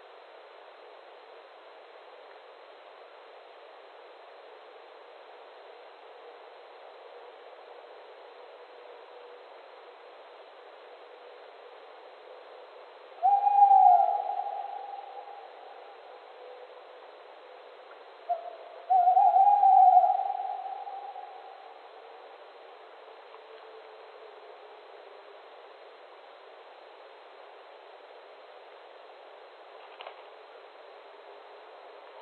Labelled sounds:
Tawny Owl (Strix aluco)
- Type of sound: song